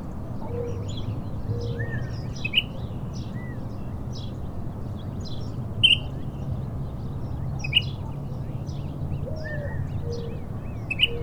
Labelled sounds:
Ash-throated Flycatcher (Myiarchus cinerascens)
- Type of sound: call